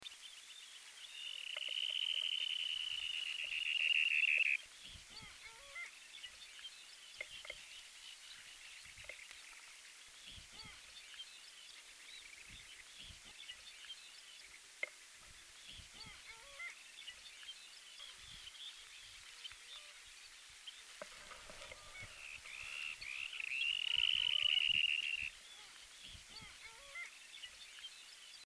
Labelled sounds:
Dunlin (Calidris alpina)
- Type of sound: flight call
- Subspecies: arcticola
- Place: Gaswell Road, Barrow, North Slope Borough, Alaska, United States
- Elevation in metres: 0
- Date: 2015-06-14 11:38